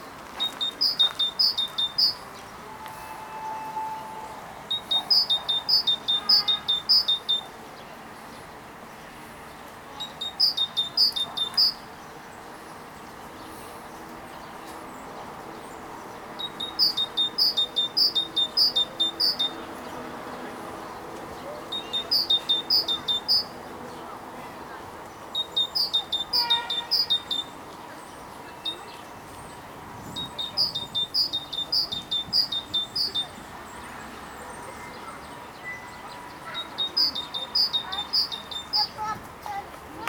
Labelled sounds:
Great Tit (Parus major)
- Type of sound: song
- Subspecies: major
- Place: Odes'ka city council (near Odesa), Odessa Oblast, Ukraine
- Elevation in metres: 30
- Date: 2017-06-23 16:30